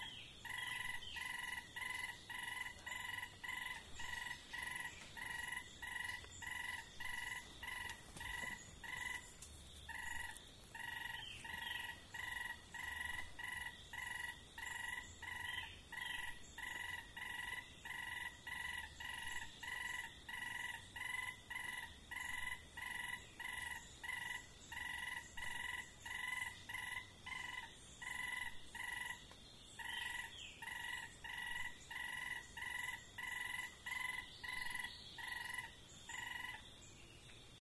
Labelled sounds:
Tatama Tapaculo (Scytalopus alvarezlopezi)
- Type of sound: song